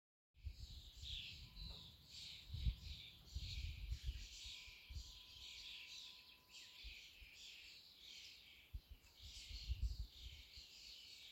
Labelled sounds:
Common Starling (Sturnus vulgaris)
- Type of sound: call, subsong
- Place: Sila National Park, Province of Cosenza, Calabria, Italy
- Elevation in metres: 1400
- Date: 2020-06-28 18:42